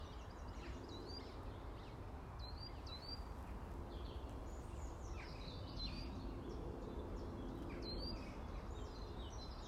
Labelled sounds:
Coal Tit (Periparus ater)
- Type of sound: call
- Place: Great Britain, Windsor and Maidenhead, England, United Kingdom
- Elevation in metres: 70
- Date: 2019-05-09 07:30